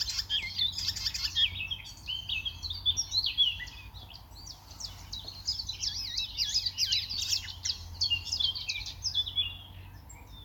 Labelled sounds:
Icterine Warbler (Hippolais icterina)
- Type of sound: song